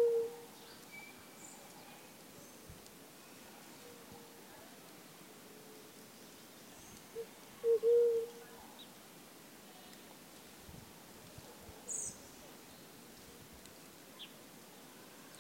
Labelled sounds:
White-tipped Dove (Leptotila verreauxi)
- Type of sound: song